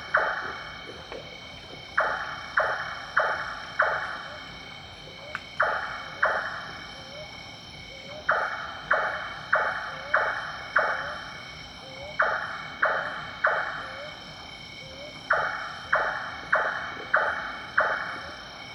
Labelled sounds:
Large-tailed Nightjar (Caprimulgus macrurus)
- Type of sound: song